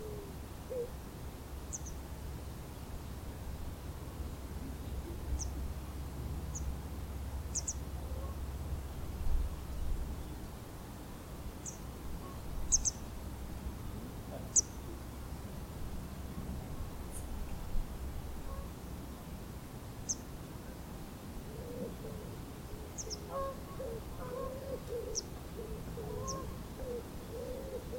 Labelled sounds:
Grey Wagtail (Motacilla cinerea)
- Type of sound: flight call
- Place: Tessenderlo, Limburg, Vlaanderen, Belgium
- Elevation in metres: 30
- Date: 2017-09-09 11:09